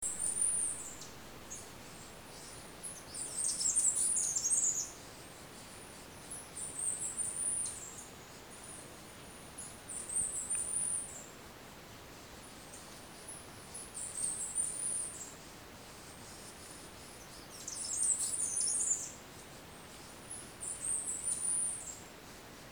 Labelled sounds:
Chestnut-capped Brushfinch (Arremon brunneinucha)
- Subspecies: frontalis
- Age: adult
- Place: Cosanga, Quijos, Napo, Ecuador
- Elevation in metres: 2100
- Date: 2023-12-21 08:15
- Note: vegetacion secundaria, vocalizando cerca del suelo